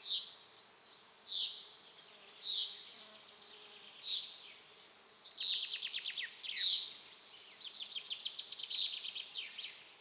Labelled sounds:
Common Chaffinch (Fringilla coelebs)
- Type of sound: call